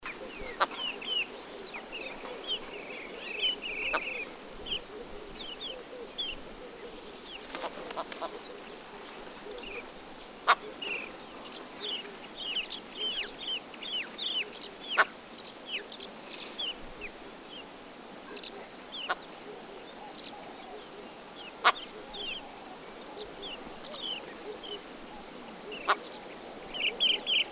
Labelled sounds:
White-bellied Go-away-bird (Crinifer leucogaster)
- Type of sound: call
- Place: Namanga Bus Station (near Namanga), Namanga, Kajiado County, Kenya
- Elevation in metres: 1300
- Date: 1999-09-03 11:30